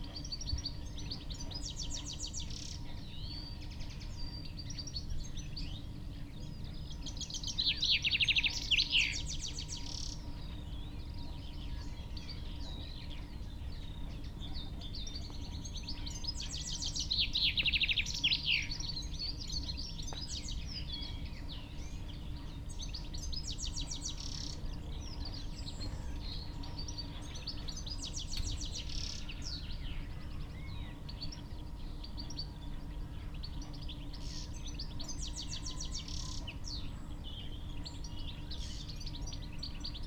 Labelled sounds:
Common Chaffinch (Fringilla coelebs)
- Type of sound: song